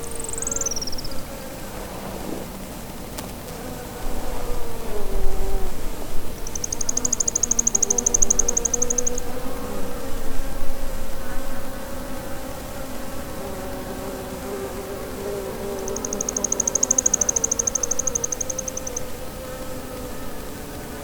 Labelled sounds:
Plain-mantled Tit-Spinetail (Leptasthenura aegithaloides)
- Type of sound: song
- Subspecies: berlepschi
- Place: Salta: Los Colorados (5), PN Cardones, Argentina
- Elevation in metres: 2800
- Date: 2019-11-17 08:30
- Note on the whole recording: In monte